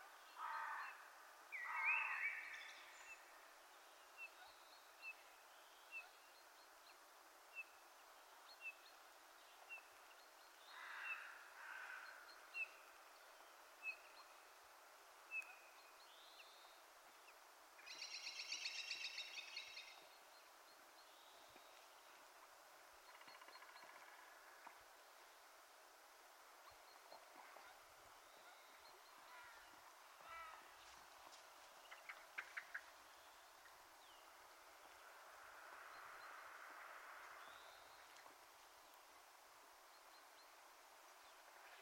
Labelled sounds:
Common Blackbird (Turdus merula)
- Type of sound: song